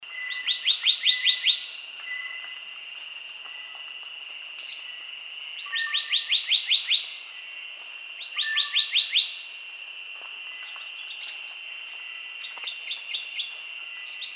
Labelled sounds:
Black-naped Monarch (Hypothymis azurea)
- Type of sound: song
- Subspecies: consobrina
- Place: Teupah Selatan, Kabupaten Simeulue, Aceh, Indonesia
- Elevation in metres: 60
- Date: 2019-08-31 06:18